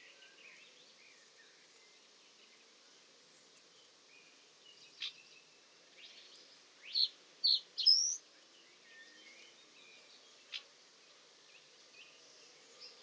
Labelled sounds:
Eurasian Reed Warbler (Acrocephalus scirpaceus)